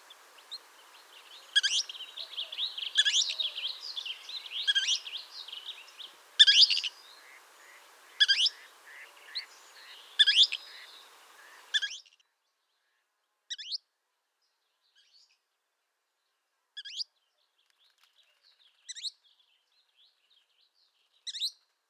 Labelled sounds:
Thick-billed Kingbird (Tyrannus crassirostris)